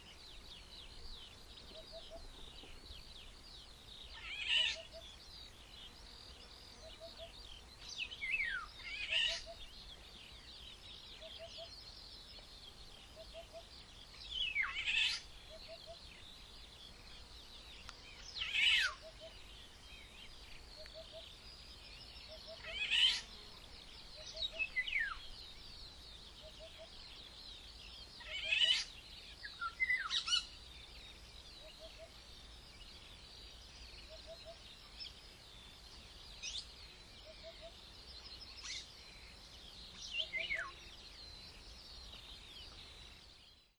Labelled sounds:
Eurasian Golden Oriole (Oriolus oriolus)